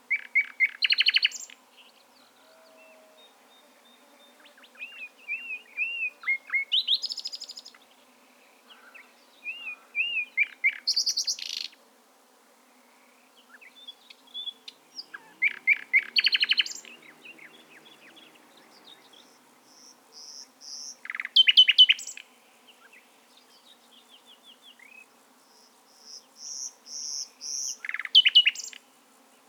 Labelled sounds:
Common Nightingale (Luscinia megarhynchos)
- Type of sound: song